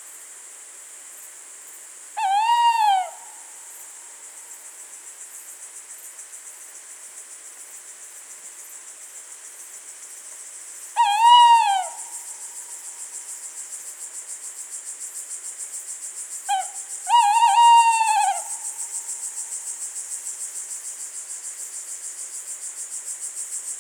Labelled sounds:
Tawny Owl (Strix aluco)